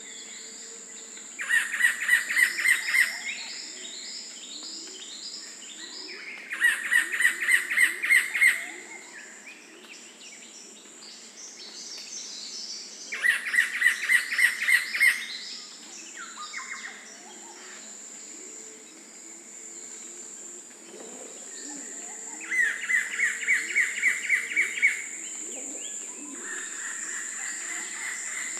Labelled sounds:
Buff-breasted Paradise Kingfisher (Tanysiptera sylvia)
- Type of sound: song